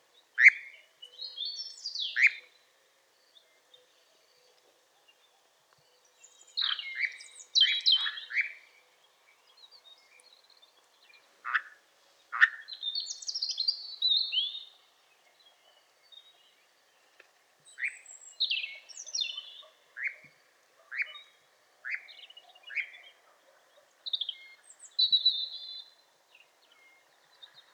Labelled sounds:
European Nightjar (Caprimulgus europaeus)
- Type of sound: call, flight call
- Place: Rochefort-en-Yvelines, Yvelines, Île-de-France, France
- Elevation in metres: 110
- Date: 2020-05-16 21:00